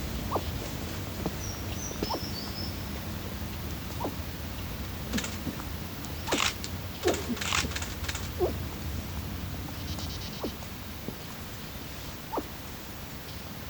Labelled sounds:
Mikado Pheasant (Syrmaticus mikado)
- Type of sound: call